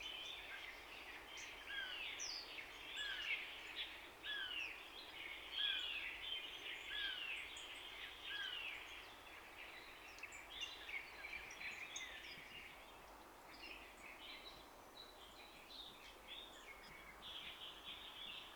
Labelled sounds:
Eastern Buzzard (Buteo japonicus)
- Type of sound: call
- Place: Yexie, Songjiang, Shanghai, China
- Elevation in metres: 0
- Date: 2024-01-14 08:54